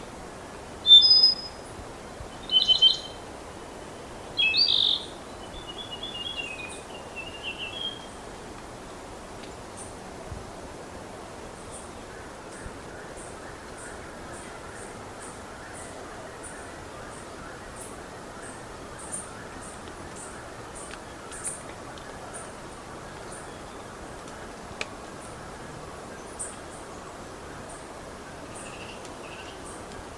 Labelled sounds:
Andean Solitaire (Myadestes ralloides)
- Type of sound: song